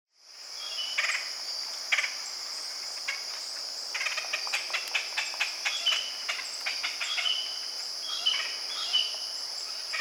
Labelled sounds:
Red-headed Woodpecker (Melanerpes erythrocephalus)
- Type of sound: call
- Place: Land Between the Lakes NRA, Kentucky, United States
- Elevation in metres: 190
- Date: 2014-10-08 11:28